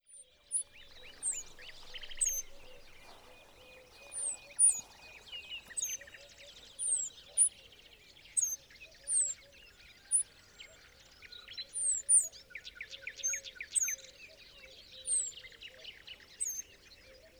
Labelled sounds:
Cirl Bunting (Emberiza cirlus)
- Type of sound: call
- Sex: male
- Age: adult
- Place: Tierra de Tábara (near Escober de Tábara), Zamora, Castilla y León, Spain
- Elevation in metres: 800
- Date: 2023-04-20 7:20
- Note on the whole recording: Male and female calling very close to me (nest?)